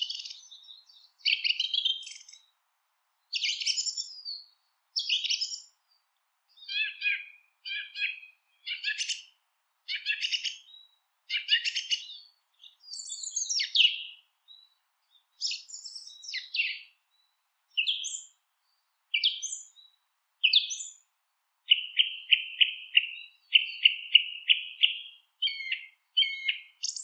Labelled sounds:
Song Thrush (Turdus philomelos)
- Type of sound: song